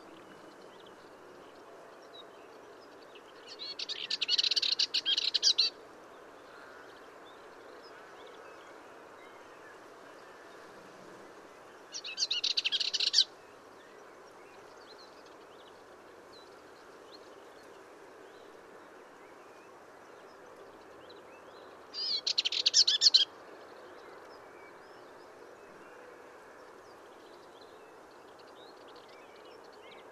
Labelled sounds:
Sardinian Warbler (Curruca melanocephala)
- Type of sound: song